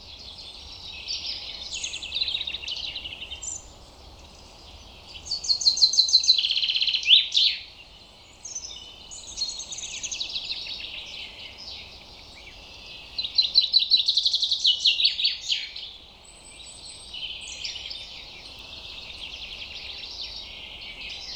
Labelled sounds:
Common Chaffinch (Fringilla coelebs)
- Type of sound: song